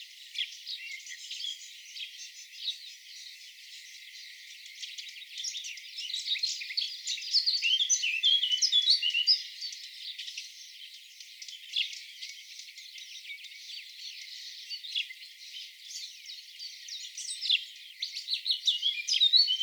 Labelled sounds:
Eurasian Blackcap (Sylvia atricapilla)
- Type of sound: song